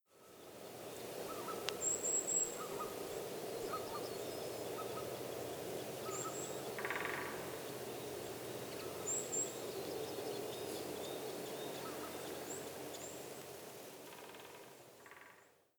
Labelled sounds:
Greater White-fronted Goose (Anser albifrons)
- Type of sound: flight call
- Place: Mustavuori, Helsinki, Uusimaa, Finland
- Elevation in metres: 10
- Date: 2020-03-22 10:30
- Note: A single bird flying above Mustavuori forest